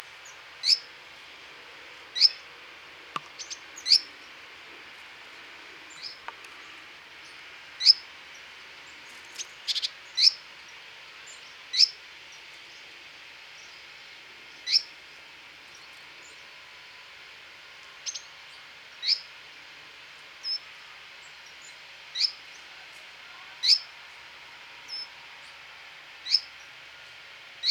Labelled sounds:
Great Tit (Parus major)
- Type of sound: aberrant, call
- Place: Frankfurt am Main, Darmstadt, Hessen, Germany
- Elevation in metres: 190
- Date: 2020-10-13 13:30